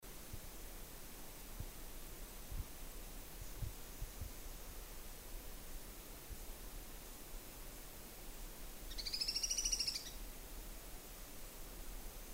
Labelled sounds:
Gold-ringed Tanager (Bangsia aureocincta)
- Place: NP Tatama, Pueblo Rico. Risaralda department., Colombia
- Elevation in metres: 1900
- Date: 2010-02-04 13:15